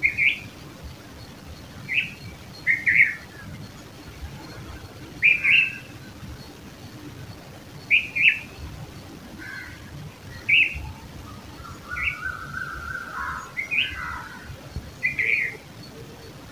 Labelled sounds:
Red-vented Bulbul (Pycnonotus cafer)